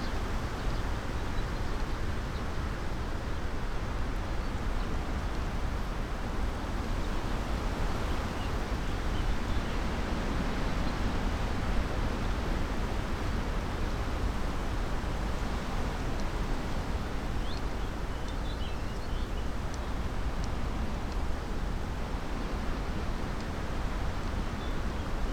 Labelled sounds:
Common Chiffchaff (Phylloscopus collybita)